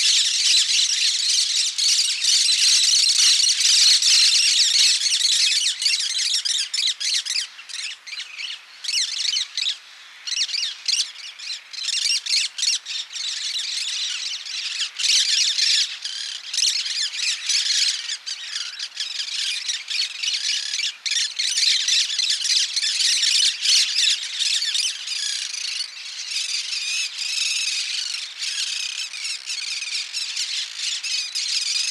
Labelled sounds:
Cliff Parakeet (Myiopsitta luchsi)